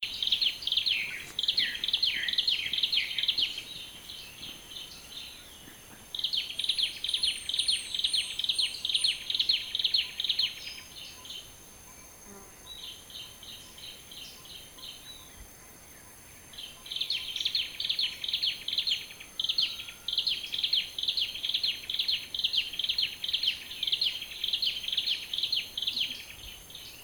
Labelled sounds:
Mountain Masked Apalis (Apalis personata)
- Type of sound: song
- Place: Bwindi Impenetrable National Park, Kabale, Western Region, Uganda
- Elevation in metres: 2300
- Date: 2020-03-04 11:00